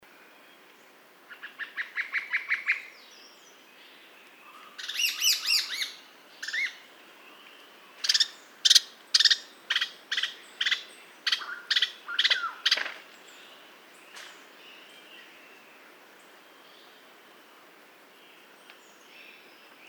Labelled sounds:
White-collared Foliage-gleaner (Anabazenops fuscus)
- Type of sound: call, song
- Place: Parque Estadual Intervales. Barra Grande, Brazil
- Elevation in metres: 800
- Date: 2003-10-30 08:54